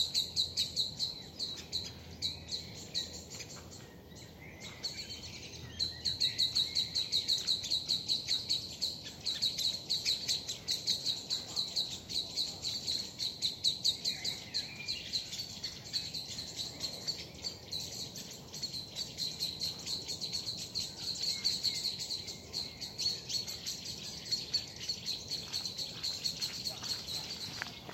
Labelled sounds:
Common Blackbird (Turdus merula)
- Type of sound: alarm call